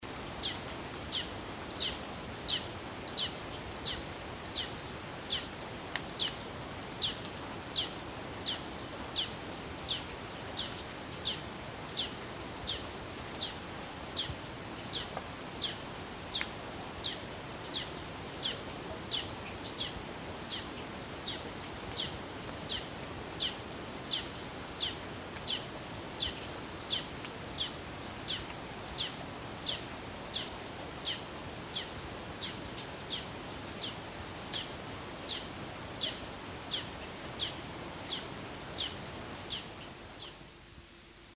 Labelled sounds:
Hooded Mountain Tanager (Buthraupis montana)
- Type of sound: dawn song
- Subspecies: cucullata
- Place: Zamora-Chinchipe: camp on Ventanilla-Christopher Parson trail, Reserva Tapichalaca, Ecuador
- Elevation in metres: 2400
- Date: 2005-09-16 05:57